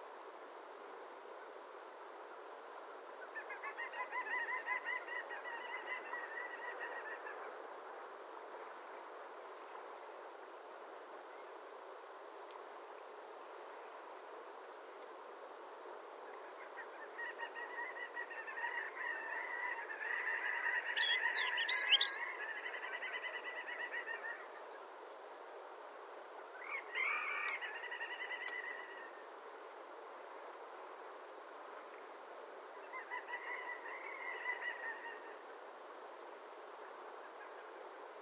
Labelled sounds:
Little Auk (Alle alle)